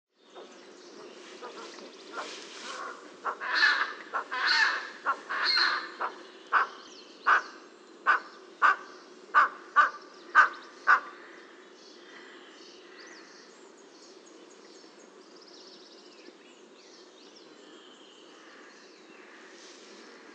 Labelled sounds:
Blue Eared Pheasant (Crossoptilon auritum)
- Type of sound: call
- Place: Beishan National Forest Park, Qinghai, China
- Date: 2019-07-07 09:30
- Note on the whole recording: Territorial calls